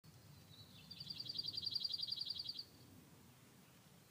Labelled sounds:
Cirl Bunting (Emberiza cirlus)
- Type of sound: song
- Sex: male
- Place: Spoleto, Provincia di Perugia, Umbria, Italy
- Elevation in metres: 600
- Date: 2016-06-22 18:00
- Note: A male singing in an olive grove